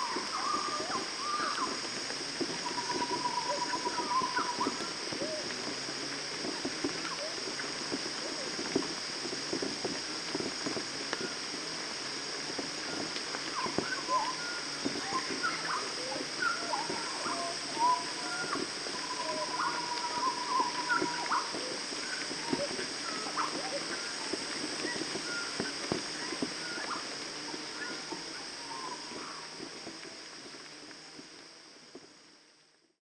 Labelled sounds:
Hooded Butcherbird (Cracticus cassicus)
- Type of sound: song